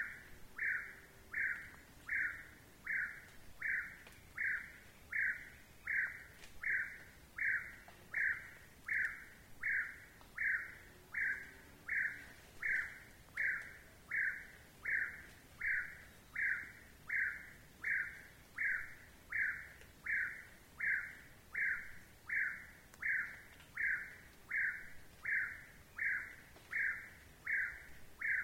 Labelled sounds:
Tawny-breasted Tinamou (Nothocercus julius)
- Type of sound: song